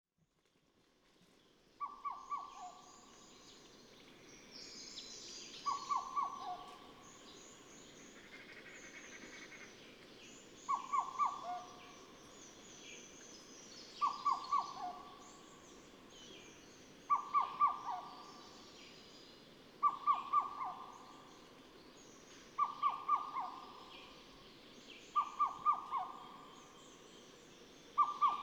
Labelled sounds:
Madagascar Cuckoo (Cuculus rochii)
- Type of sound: song
- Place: Toamasina Province; Andasibe-Mantadia National Park, Mantadia, Madagascar
- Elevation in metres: 950
- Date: 2015-10-26 08:35